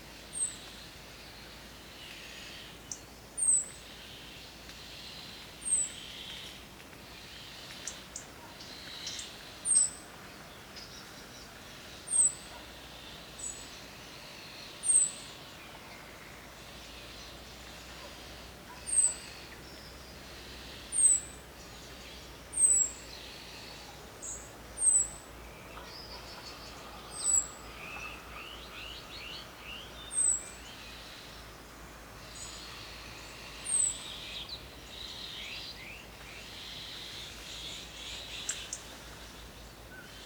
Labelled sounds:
Iberian Magpie (Cyanopica cooki)